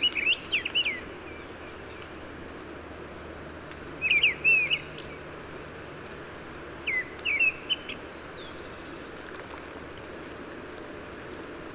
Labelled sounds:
Mistle Thrush (Turdus viscivorus)
- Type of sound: song